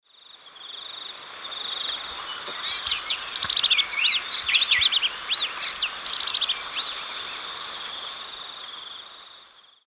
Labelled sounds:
Black-lored Yellowthroat (Geothlypis auricularis)
- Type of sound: flight song
- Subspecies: peruviana
- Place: Zamora-Chinchipe: Zumba area, Ecuador
- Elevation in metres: 900